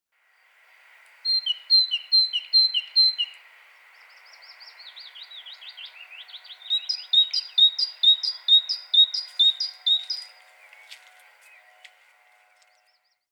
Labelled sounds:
Great Tit (Parus major)
- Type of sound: song
- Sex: male
- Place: Gmina Wieczfnia Kościelna (near Mława), mławski, mazowieckie, Poland
- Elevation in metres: 140
- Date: 2016-06-03 19:00